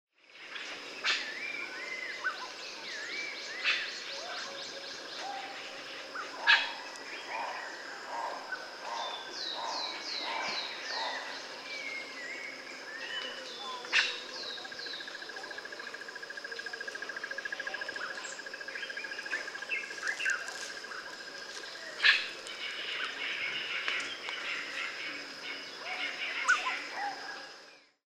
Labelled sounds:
Yellow-throated Leaflove (Atimastillas flavicollis)
- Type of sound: call
- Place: Chiengi-Kaputa road, Luapula province, Zambia
- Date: 2016-09-20 07:00